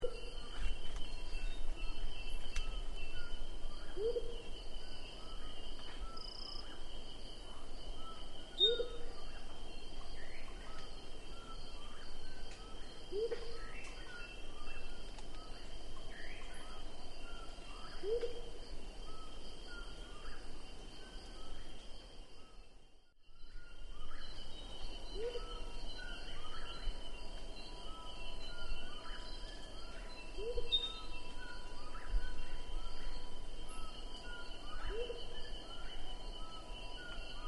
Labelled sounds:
Amazonian Motmot (Momotus momota)
- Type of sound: song
- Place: Cristalino Jungle Lodge, MT, Brazil
- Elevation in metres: 260
- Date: 2011-09-22 05:08
- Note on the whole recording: Short break in cut was about a minute. Along the Taboca trail 1/2km from lodge in terra firme forest